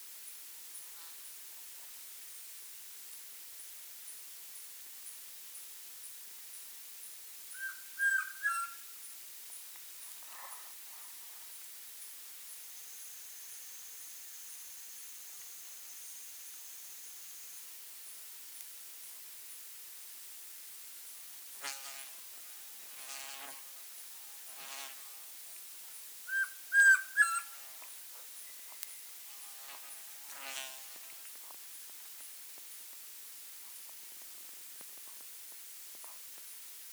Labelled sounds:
Rusty-tinged Antpitta (Grallaria przewalskii)
- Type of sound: song